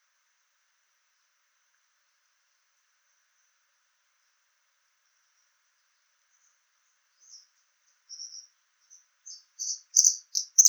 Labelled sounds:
White-throated Dipper (Cinclus cinclus)
- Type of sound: song